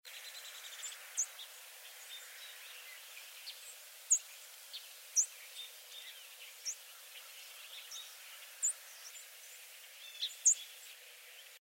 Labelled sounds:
Chipping Sparrow (Spizella passerina)
- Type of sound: flight call
- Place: Huntingdon Valley, PA, United States
- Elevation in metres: 50
- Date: 2009-11-29
- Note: birds in flight